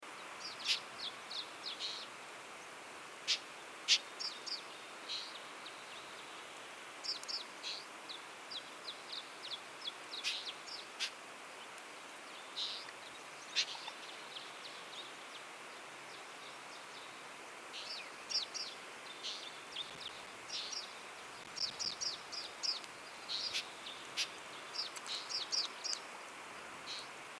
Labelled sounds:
Familiar Chat (Oenanthe familiaris)
- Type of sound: call, song
- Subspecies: familiaris
- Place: Porter Rd, S of Roo Els, Overberg District Municipality, Western Cape, South Africa
- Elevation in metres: 10
- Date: 2019-11-21 06:30